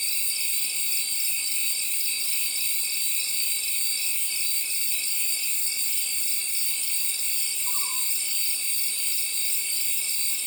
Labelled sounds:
African Scops Owl (Otus senegalensis)
- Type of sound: call